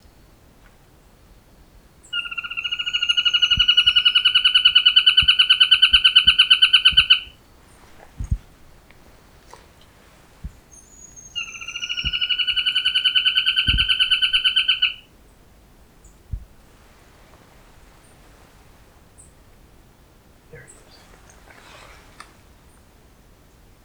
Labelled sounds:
Narino Tapaculo (Scytalopus vicinior)
- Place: PNN Tatamá - Cerro Montezuma, Colombia
- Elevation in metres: 1300
- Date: 2023-06-15 08:00